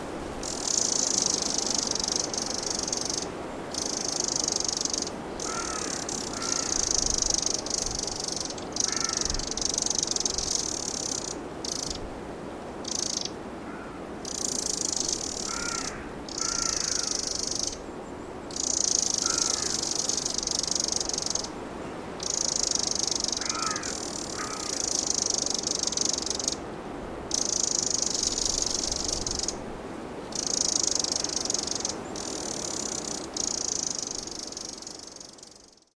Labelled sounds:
Eurasian Wren (Troglodytes troglodytes)
- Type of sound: alarm call